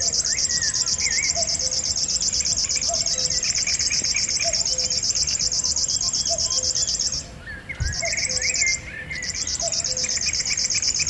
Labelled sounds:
River Warbler (Locustella fluviatilis)
- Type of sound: song